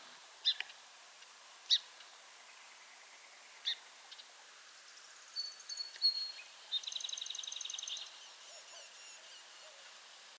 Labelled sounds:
Song Sparrow (Melospiza melodia)